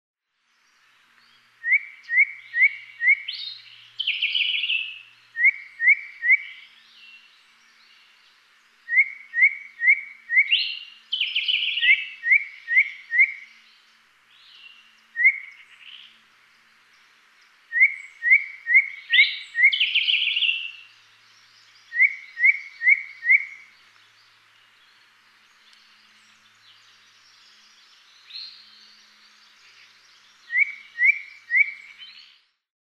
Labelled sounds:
Cape Batis (Batis capensis)
- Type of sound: song
- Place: Grootvaderbosch Nature reserve, Western Cape, South Africa
- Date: 2017-09-28 10:00